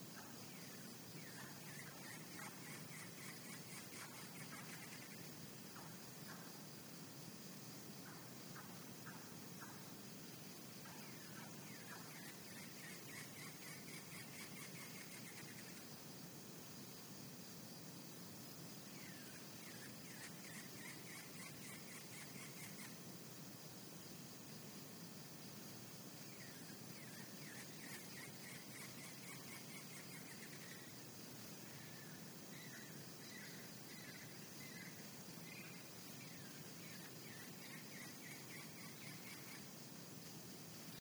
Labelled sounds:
Common Paradise Kingfisher (Tanysiptera galatea)
- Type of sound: song